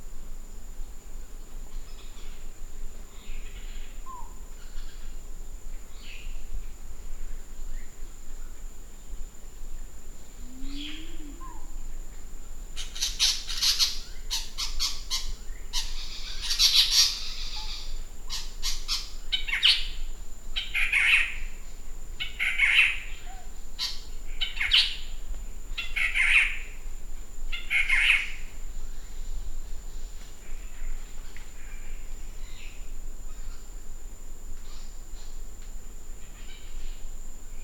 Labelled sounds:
Rarotonga Monarch (Pomarea dimidiata)